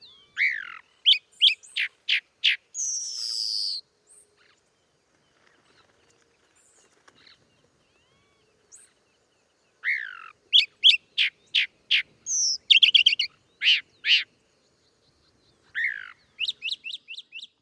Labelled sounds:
Chalk-browed Mockingbird (Mimus saturninus)
- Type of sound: song